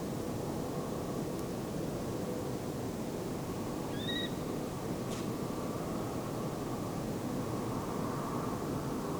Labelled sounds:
Little Grebe (Tachybaptus ruficollis)
- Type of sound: nocturnal flight call
- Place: Moeskroen, Henegouwen, Waals Gewest, Belgium
- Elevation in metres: 30
- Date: 2020-04-26 23:00